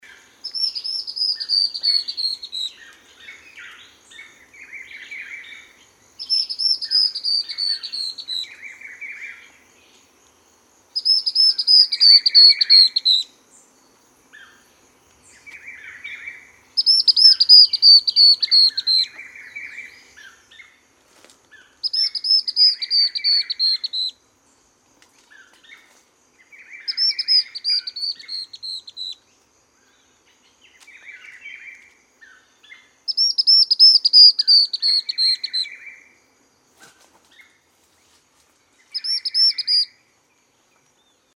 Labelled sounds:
Squamate Antbird (Myrmoderus squamosus)
- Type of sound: song
- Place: Arujá, São Paulo, Brazil
- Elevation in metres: 850
- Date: 2001-10-12 14:51
- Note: in dense damp undergrowth in valley bottom